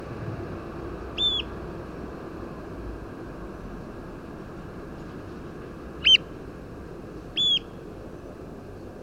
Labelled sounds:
Eurasian Oystercatcher (Haematopus ostralegus)
- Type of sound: nocturnal flight call
- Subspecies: ostralegus
- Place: IJsselstein, IJsselstein, Utrecht, Netherlands
- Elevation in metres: 0
- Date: 2021-04-23 23:12